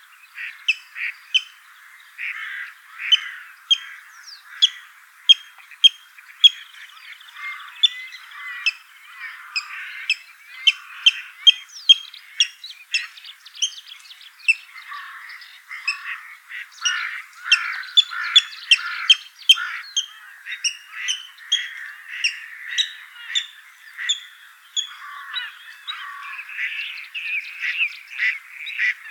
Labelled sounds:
Water Rail (Rallus aquaticus)